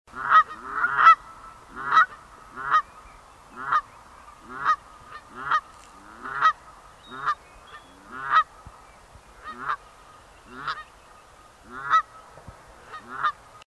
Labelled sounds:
Canada Goose (Branta canadensis)
- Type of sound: alarm call
- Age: adult
- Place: Oberbergischer Kreis, Engelskirchen-Buschhausen und Umgebung, Germany
- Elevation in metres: 220
- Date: 2021-04-03 20:05
- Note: A pair resting on pasture